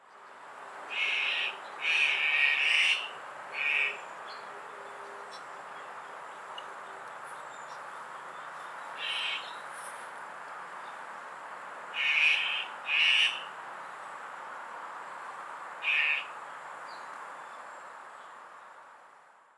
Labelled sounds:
Black-collared Starling (Gracupica nigricollis)
- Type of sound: call
- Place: Benchakitti Park, Bangkok, Krung Thep Maha Nakhon, Thailand
- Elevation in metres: 0
- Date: 2023-10-15 07:45